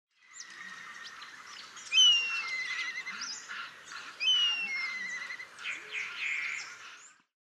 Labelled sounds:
Yellow-billed Kite (Milvus aegyptius)
- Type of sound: call
- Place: Lake Awassa, Ethiopia
- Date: 2015-12-17 8:00